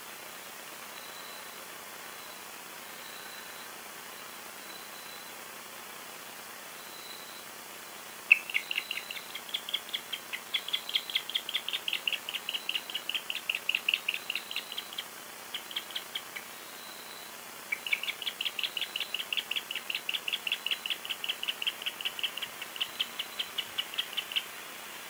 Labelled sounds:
Crested Honey Buzzard (Pernis ptilorhynchus)
- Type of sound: call